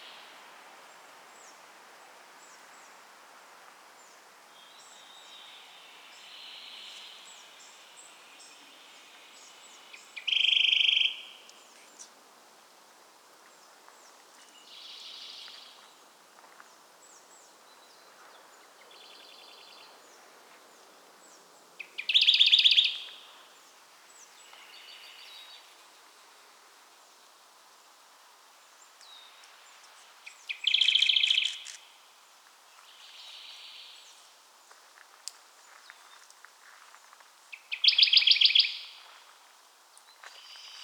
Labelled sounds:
Radde's Warbler (Phylloscopus schwarzi)
- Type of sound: song